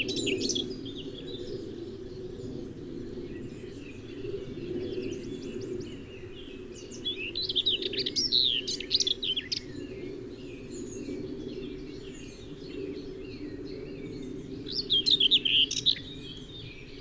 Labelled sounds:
Common Whitethroat (Curruca communis)
- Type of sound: song